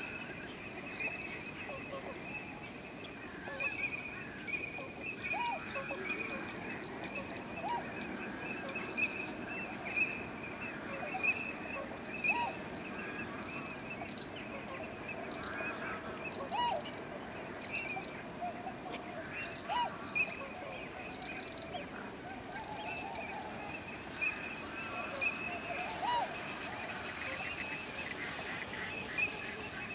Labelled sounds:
Tundra Swan (Cygnus columbianus)